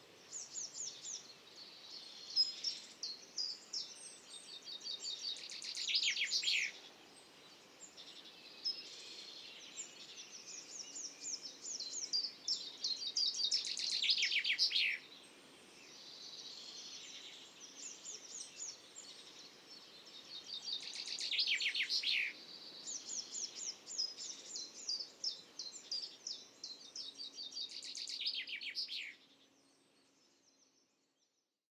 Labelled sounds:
Common Chaffinch (Fringilla coelebs)
- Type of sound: song